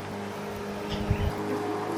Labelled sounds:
Crimson-fronted Cardinal (Paroaria baeri)
- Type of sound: call, flight call
- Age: adult
- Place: Condomínio Mansões do Araguaia - Nova Crixás, Goiás, Brazil
- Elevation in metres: 240
- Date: 2023-10-14 11:14
- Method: in the hand